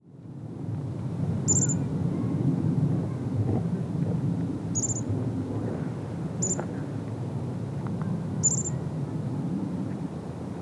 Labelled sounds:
American Bushtit (Psaltriparus minimus)
- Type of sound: song
- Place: Joshua Tree National Park, (Hidden Valley), California, United States
- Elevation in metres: 1300
- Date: 2017-02-16 9:15